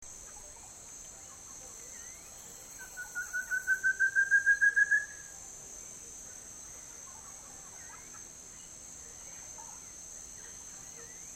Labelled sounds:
Thicket Antpitta (Hylopezus dives)
- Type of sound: song
- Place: Brus Laguna, Departamento de gracias a dios, Honduras
- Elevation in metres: 60
- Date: 2020-02-12 17:13